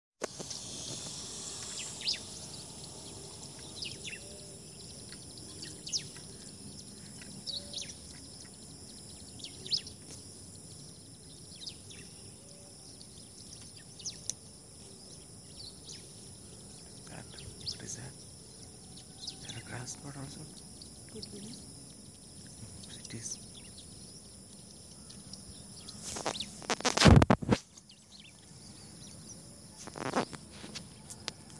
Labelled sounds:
Bristled Grassbird (Schoenicola striatus)
- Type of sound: flight call
- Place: Lucknow, Lucknow, Uttar Pradesh, India
- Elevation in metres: 120
- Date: 2015-08-23 06:31